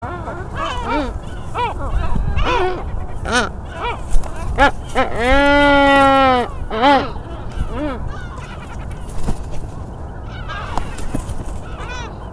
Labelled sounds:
Pallas's Gull (Ichthyaetus ichthyaetus)
- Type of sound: call, song
- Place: Alekseevskiy rayon, Respublika Tatarstan, Russian Federation
- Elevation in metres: 50
- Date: 2016-05-02 11:00